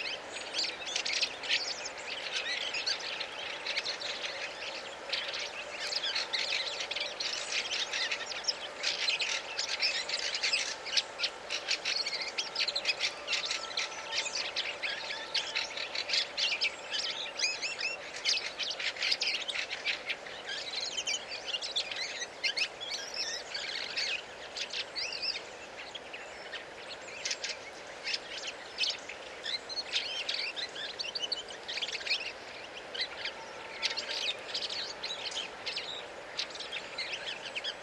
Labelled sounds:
Fieldfare (Turdus pilaris)